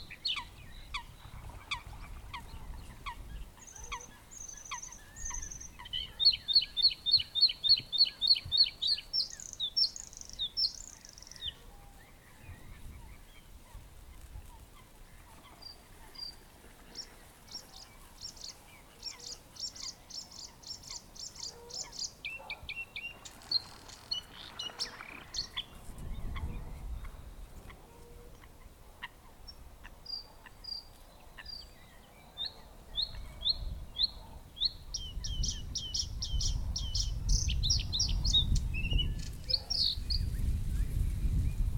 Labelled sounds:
Bluethroat (Luscinia svecica)
- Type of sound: song